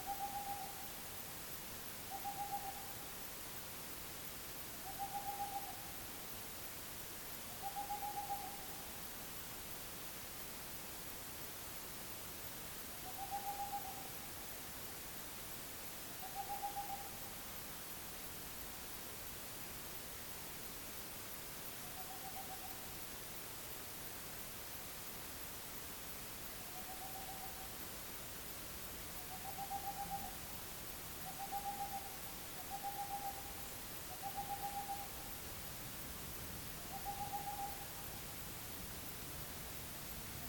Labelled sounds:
Boreal Owl (Aegolius funereus)